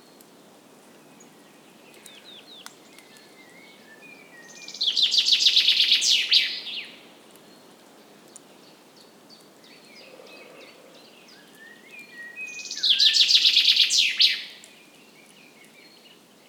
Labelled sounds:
Common Chaffinch (Fringilla coelebs)
- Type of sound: song